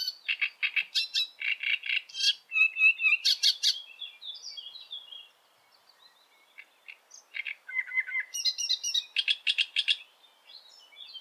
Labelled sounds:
Great Reed Warbler (Acrocephalus arundinaceus)
- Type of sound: song